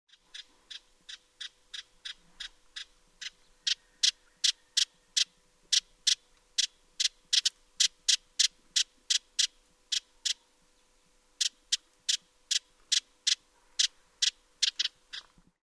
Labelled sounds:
Plain Leaf Warbler (Phylloscopus neglectus)
- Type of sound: call
- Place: Duwaykhilah, Ad Dakhiliyah ‍Governorate, Oman
- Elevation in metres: 1900
- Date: 2023-01-19 7:00